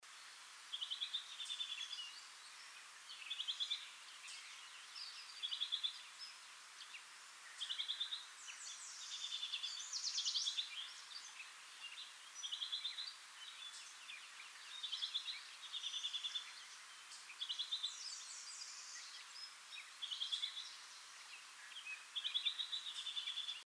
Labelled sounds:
Baltimore Oriole (Icterus galbula)
- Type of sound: begging call
- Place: Cranberry Lake Park, Oakland County, Michigan, United States
- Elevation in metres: 300
- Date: 2016-06-18 09:30